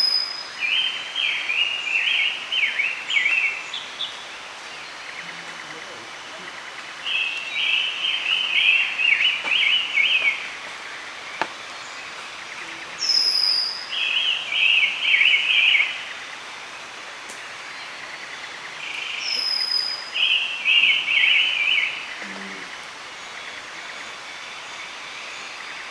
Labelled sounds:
Malayan Whistling Thrush (Myophonus robinsoni)
- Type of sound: call